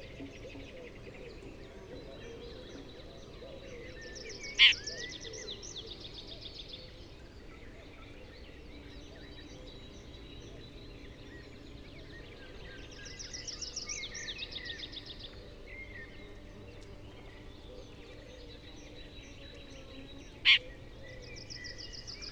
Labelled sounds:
Red-backed Shrike (Lanius collurio)
- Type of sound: song